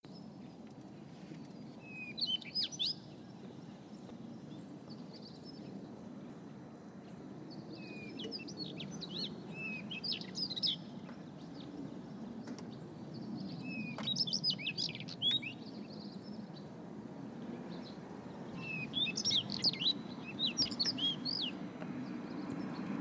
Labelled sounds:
Daurian Redstart (Phoenicurus auroreus)
- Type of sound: song
- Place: Chilgok-gun, Gyeongsangbuk-do, South Korea
- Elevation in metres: 100
- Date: 2017-04-05 10:00